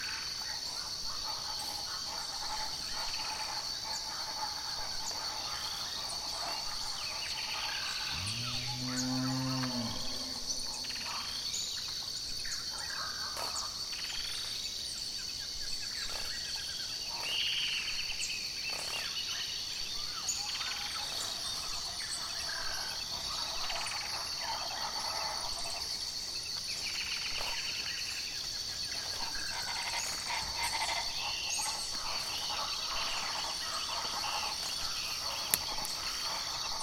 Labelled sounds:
Slaty Spinetail (Synallaxis brachyura)
- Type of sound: call
- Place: Guaduas, Cundinamarca, Colombia
- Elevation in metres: 1400
- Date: 2017-02-13 06:30
- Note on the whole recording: A single individual was heard on forest edge in a dawn chorus. Recording distance was probably 1o meters. The vocalization of this species is the recurrent " turrrrr" , many other songs background at chorus